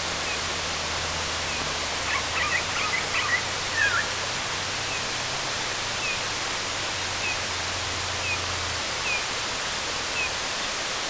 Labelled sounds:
Siberian Jay (Perisoreus infaustus)
- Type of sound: song